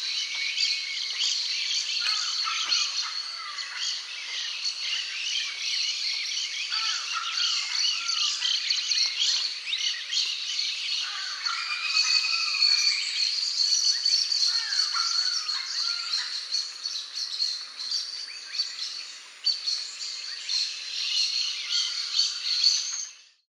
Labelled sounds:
Rufous Babbler (Argya subrufa)
- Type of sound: call